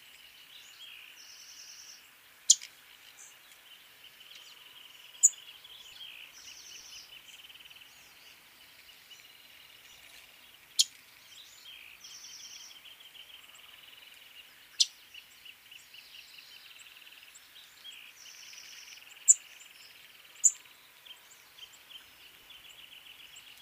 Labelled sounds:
Black-throated Grey Warbler (Setophaga nigrescens)